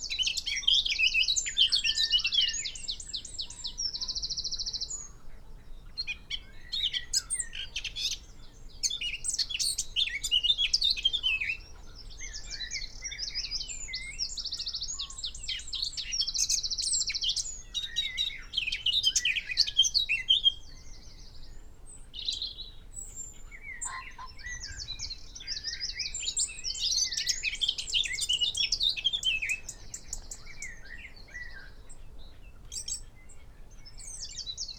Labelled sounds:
Eurasian Blackcap (Sylvia atricapilla)
- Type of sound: song